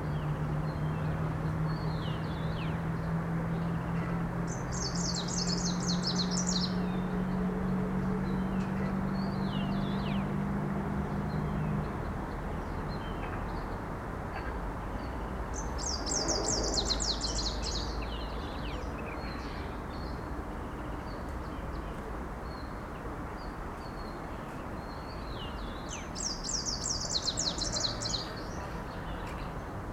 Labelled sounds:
Greenish Warbler (Phylloscopus trochiloides)
- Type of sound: song